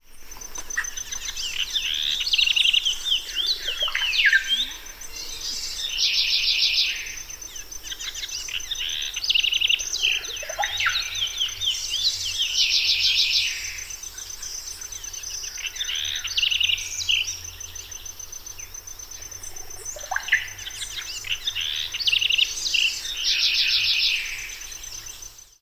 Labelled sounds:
Chestnut-bellied Seed Finch (Sporophila angolensis)
- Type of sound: song
- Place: Wild Sumaco Lodge, Cantón Archidona, Napo, Ecuador
- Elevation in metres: 1500
- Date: 2024-03-07 08:59